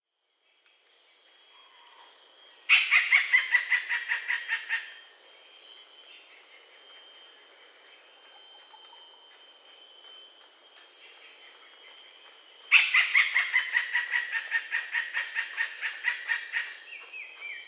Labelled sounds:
Stork-billed Kingfisher (Pelargopsis capensis)
- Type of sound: call
- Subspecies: malaccensis
- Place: Upper Peirce Forest, Singapore
- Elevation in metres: 40
- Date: 2021-04-05 09:00